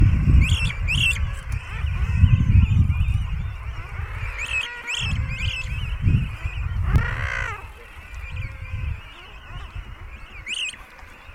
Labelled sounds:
Common Murre (Uria aalge)
- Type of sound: begging call, call
- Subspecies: californica
- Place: offshore Half Moon Bay, San Mateo County, California, United States
- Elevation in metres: -20
- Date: 2017-08-12 07:30
- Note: fledged juveniles and adults calling back and forth; recording from Shearwater Journeys boat off Half Moon Bay